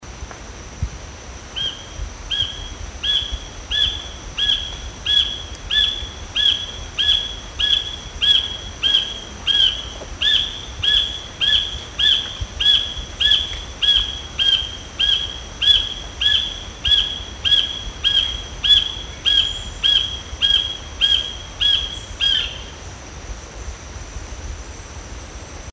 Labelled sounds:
Pacific Kingfisher (Todiramphus sacer)
- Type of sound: song
- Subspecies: solomonis
- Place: mid Baranaigasi Ridge, Makira, Solomon Islands
- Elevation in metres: 550
- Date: 2006-12-04 11:55
- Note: Not seen. Tape ref. A 206-212